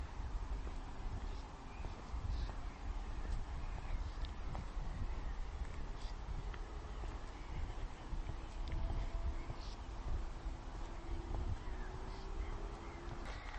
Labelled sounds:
Sand Martin (Riparia riparia)
- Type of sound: call, flight call
- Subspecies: riparia
- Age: adult
- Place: Gmina Kęty (near Bielany), Powiat oświęcimski, Małopolskie, Poland
- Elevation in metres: 260
- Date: 2021-05-11 19:29
- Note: big flock in a sand mine, possibly breeding ground